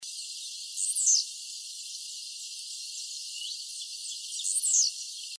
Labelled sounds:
Blue-black Grassquit (Volatinia jacarina)
- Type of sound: song
- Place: Finca Getzemani, Colombia
- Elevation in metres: 1500
- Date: 2020-09-07 12:00